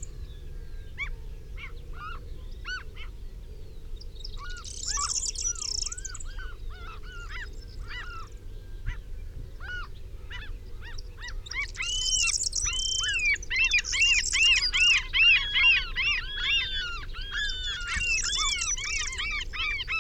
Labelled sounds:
Common Gull (Larus canus)